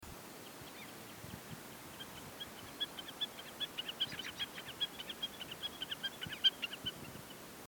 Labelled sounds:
Common Snipe (Gallinago gallinago)
- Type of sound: song
- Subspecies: faeroeensis
- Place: Shetland, United Kingdom
- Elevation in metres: 5
- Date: 2010-04-28 13:30